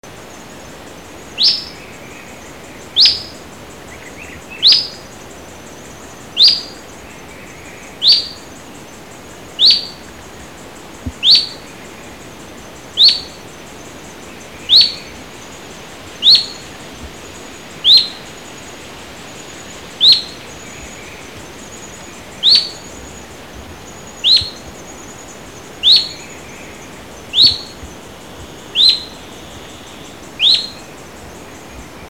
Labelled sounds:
Olivaceous Woodcreeper (Sittasomus griseicapillus)
- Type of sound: call
- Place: Termas de Jurema, Parana, Brazil
- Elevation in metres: 420
- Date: 2006-12-28 00:32